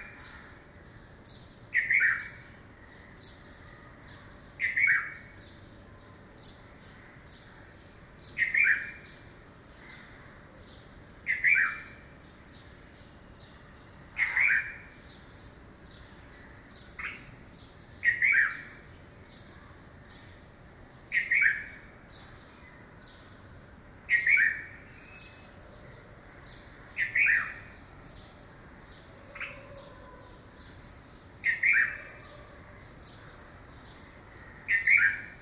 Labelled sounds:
Red-vented Bulbul (Pycnonotus cafer)
- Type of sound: song